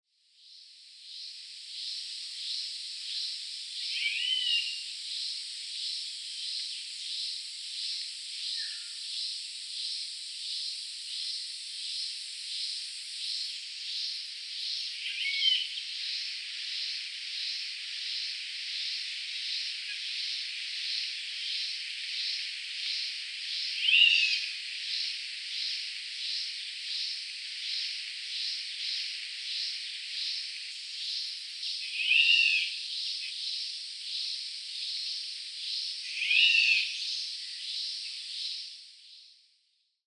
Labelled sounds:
Slender-billed Oriole (Oriolus tenuirostris)
- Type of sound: call
- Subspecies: tenuirostris
- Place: Tambon Tha Pha, Amphoe Mae Chaem, Chang Wat Chiang Mai, Thailand
- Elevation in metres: 1600
- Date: 2016-02-22 14:30